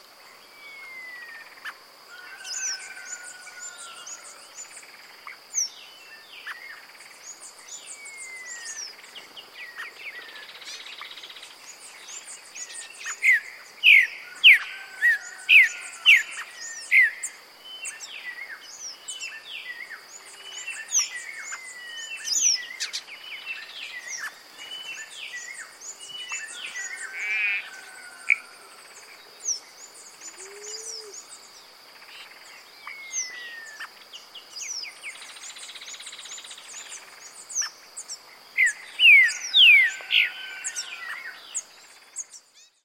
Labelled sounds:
Streaked Saltator (Saltator striatipectus)
- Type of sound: song